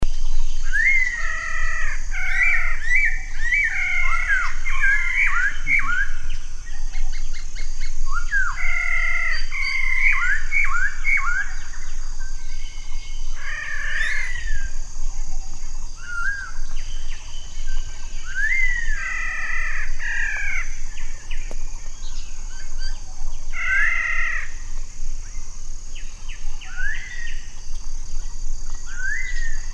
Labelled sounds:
Chestnut-backed Laughingthrush (Pterorhinus nuchalis)
- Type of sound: song
- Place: Digboi Oilfields, Assam, India
- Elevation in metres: 240
- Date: 2011-04-09 07:15